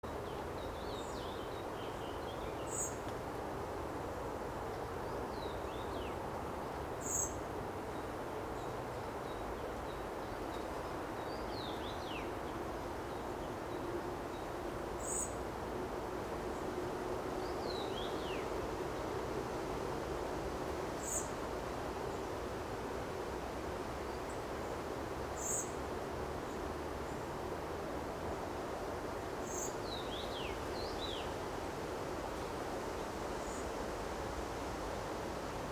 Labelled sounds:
Common Blackbird (Turdus merula)
- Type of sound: flight call
- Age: adult
- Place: Botanicheskiy sad (near Cheboksary), Gorod Cheboksary, Chuvashia, Russian Federation
- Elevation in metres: 160
- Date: 2023-06-29 10:00